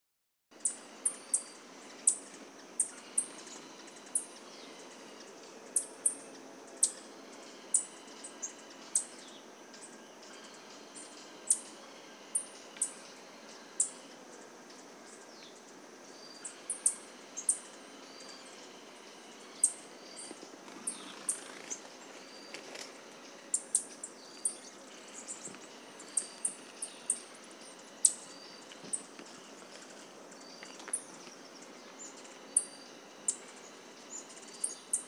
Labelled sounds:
Olive Sparrow (Arremonops rufivirgatus)
- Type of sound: call
- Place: Parque Nacional Rincon de la Vieja, Costa Rica
- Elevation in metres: 340
- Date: 1997-12-04